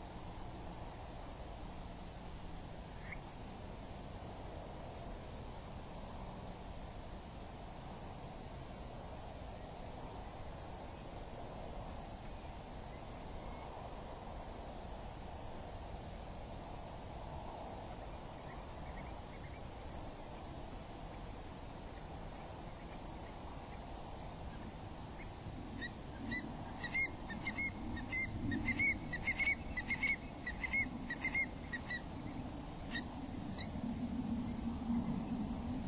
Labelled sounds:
Eurasian Stone-curlew (Burhinus oedicnemus)
- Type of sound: call